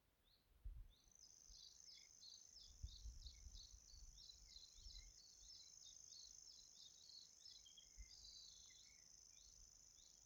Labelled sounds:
Common Grasshopper Warbler (Locustella naevia)
- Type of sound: song
- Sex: male
- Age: adult
- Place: Coudray, Mayenne, Pays de la Loire, France
- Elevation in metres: 40
- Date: 2020-04-12 15:00